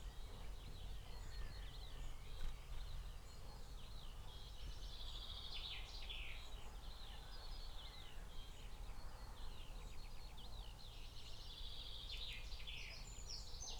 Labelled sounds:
Willow Warbler (Phylloscopus trochilus)